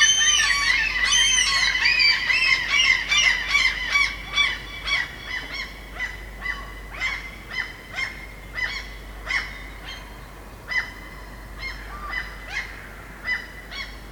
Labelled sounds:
Common Gull (Larus canus)